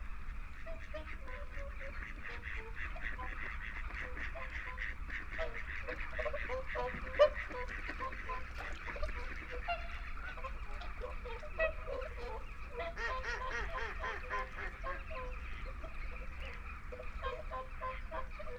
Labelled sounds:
Whooper Swan (Cygnus cygnus)